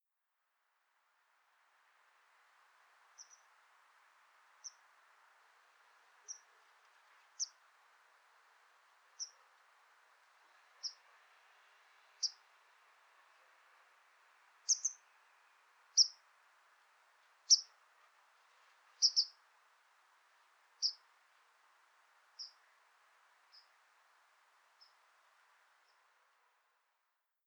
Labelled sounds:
White Wagtail (Motacilla alba)
- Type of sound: flight call
- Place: Arnhem, Arnhem, Gelderland, Netherlands
- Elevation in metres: 10
- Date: 2017-10-06 07:32